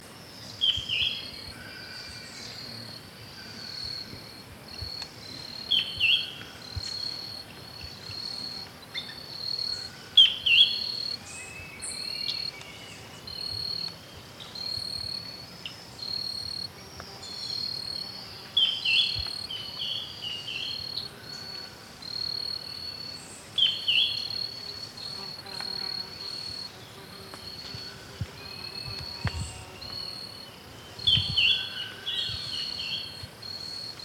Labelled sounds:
Ferruginous Antbird (Drymophila ferruginea)
- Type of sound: song
- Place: Ubatuba - Folha Seca road, Sao Paulo, Brazil
- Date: 2004-07-23 10:45
- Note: ID certainty 100%. (Archiv. tape 322 side B track 1 seq. B)